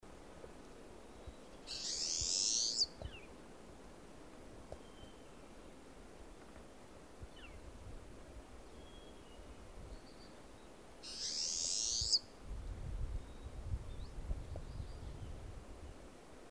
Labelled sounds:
Pine Siskin (Spinus pinus)
- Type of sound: call
- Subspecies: macropterus
- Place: Observatorio area, Sierra San Pedro Martir, Baja California, Mexico
- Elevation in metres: 2500
- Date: 2001-06-15
- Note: buzz call